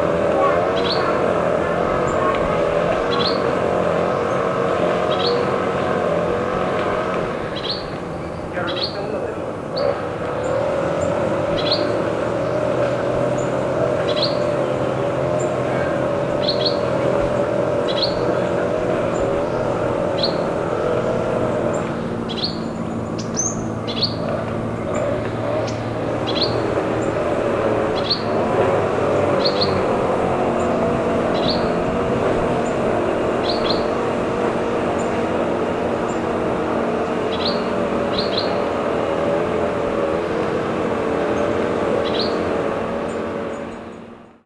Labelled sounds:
Yellow-throated Euphonia (Euphonia hirundinacea)
- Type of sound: call